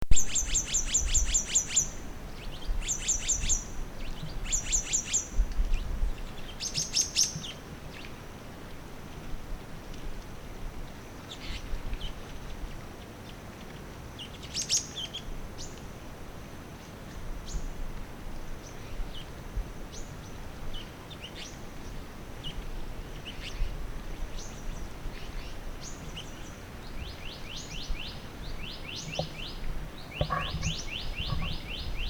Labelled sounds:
Black-naped Monarch (Hypothymis azurea)
- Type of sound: call, song
- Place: Putao Township (near Nyasalak Khar), Putao, Kachin, Myanmar
- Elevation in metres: 400
- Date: 2011-03-17 10:30